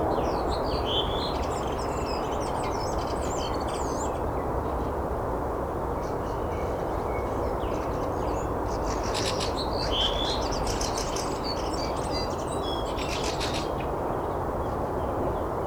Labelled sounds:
Redwing (Turdus iliacus)
- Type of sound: song